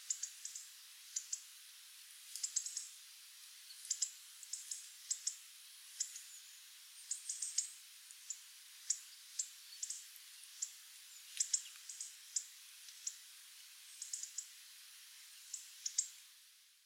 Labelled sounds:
Hawfinch (Coccothraustes coccothraustes)
- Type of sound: call